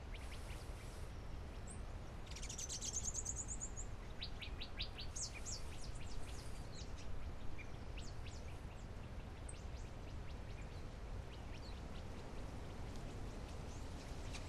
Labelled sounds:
Tit-like Dacnis (Xenodacnis parina)
- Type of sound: call